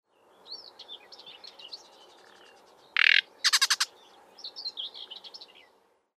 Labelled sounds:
Common Nightingale (Luscinia megarhynchos)
- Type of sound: alarm call, call
- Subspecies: megarhynchos
- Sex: male
- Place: Torretta Veneta, Province of Verona, Veneto, Italy
- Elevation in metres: 10
- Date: 2013-05-19 07:00
- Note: Five bleating units. Fostex FR2Le with Telinga Pro5 Twin Science DAT Mic; filtered 600 Hz high pass; no dynamic increase; bird inside a bush. In addition to whitethroat, in the background you can hear a nightingale bleating long just before the strong alarm call and short bleat of the subject in the foreground